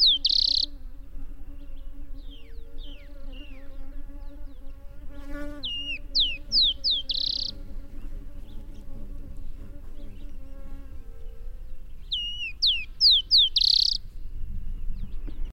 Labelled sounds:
Rufous-collared Sparrow (Zonotrichia capensis)
- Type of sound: song